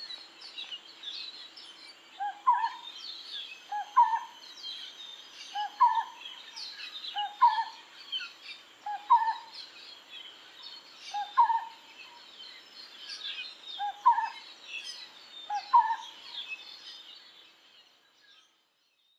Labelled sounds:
Lineated Barbet (Psilopogon lineatus)
- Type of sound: song